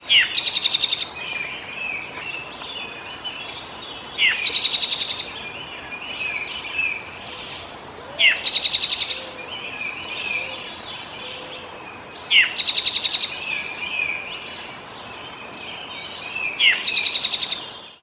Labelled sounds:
Eastern Towhee (Pipilo erythrophthalmus)
- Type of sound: song
- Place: Evansburg State Park, Montgomery County, Pennsylvania, United States
- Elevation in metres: 60
- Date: 2016-06-01 10:07